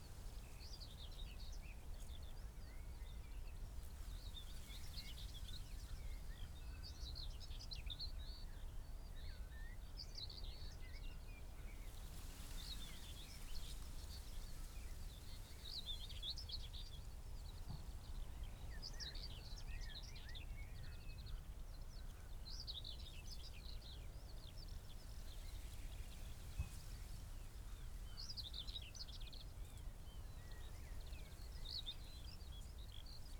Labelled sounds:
Common Whitethroat (Curruca communis)
- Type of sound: song